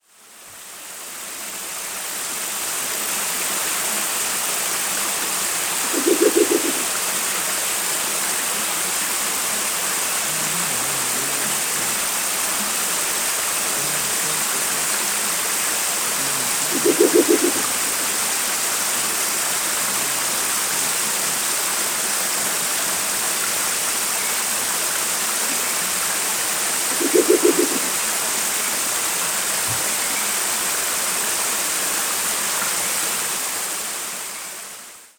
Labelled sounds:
Tawny-browed Owl (Pulsatrix koeniswaldiana)
- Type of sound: song
- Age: adult
- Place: P. P. de la Sierra, Ing. Raúl Martínez Crovetto, departamento Apóstoles, Misiones, Argentina
- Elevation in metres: 220
- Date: 2018-09-09 19:40
- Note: Individuo vocalizando sobre un arroyo, en mogote de selva en galería, en algunos sectores en recomposición, rodeadas de campos y cercanos a monocultivos de Pinus SP